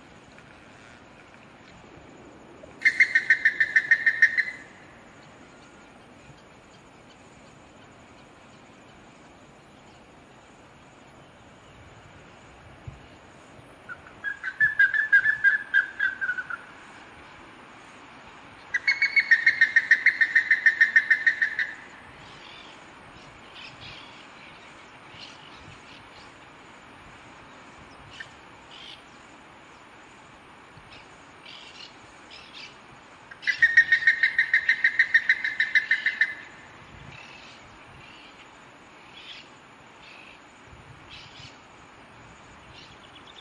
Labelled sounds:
Plumbeous Ibis (Theristicus caerulescens)
- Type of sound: call